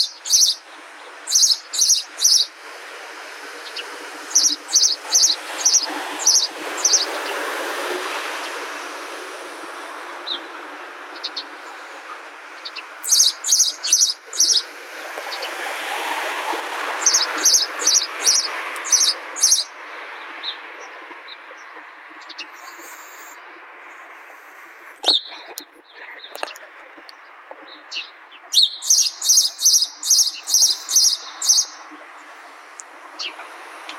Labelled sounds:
House Sparrow (Passer domesticus)
- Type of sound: call